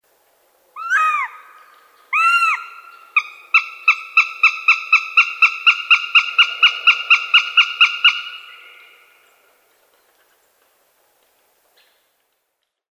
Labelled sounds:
Northern Goshawk (Accipiter gentilis)
- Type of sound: begging call, call
- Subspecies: gentilis
- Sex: female
- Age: adult
- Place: Gmina Leszno (near Leszno), Powiat warszawski zachodni, mazowieckie, Poland
- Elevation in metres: 90
- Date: 2021-03-24 12:00
- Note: Beginning from begging call for food and call after